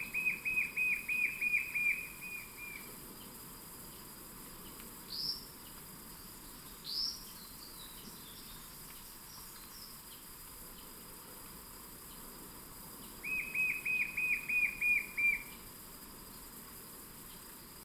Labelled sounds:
White-shouldered Fire-eye (Pyriglena leucoptera)
- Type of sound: song